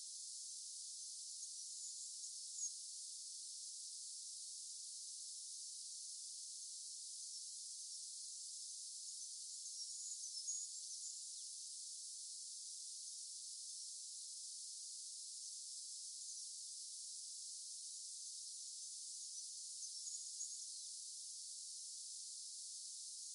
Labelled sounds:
Goldcrest (Regulus regulus)
- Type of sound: song